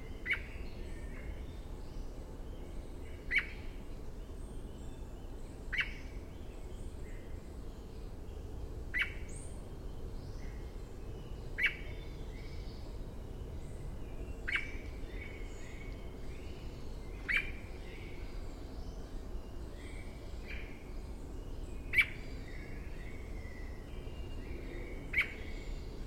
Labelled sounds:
White-throated Thrush (Turdus assimilis)
- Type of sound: call